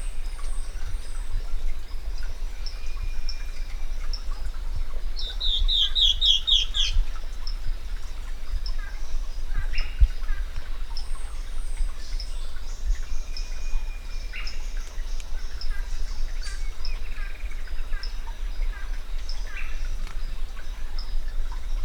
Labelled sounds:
Star-throated Antwren (Rhopias gularis)
- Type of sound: song